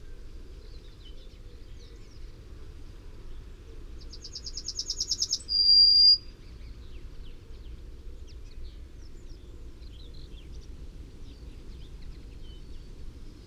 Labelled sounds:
Yellowhammer (Emberiza citrinella)
- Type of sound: song
- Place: Ryedale District (near Helperthorpe), North Yorkshire, England, United Kingdom
- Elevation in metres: 80
- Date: 2008-07-13